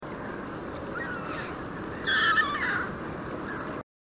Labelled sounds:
Black-headed Gull (Chroicocephalus ridibundus)
- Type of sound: call
- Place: Lapeyrouse, Ain, Auvergne-Rhône-Alpes, France
- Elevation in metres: 280
- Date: 2020-01-11 09:00
- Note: Prise faite en bord d'étang. Peut-être un héron?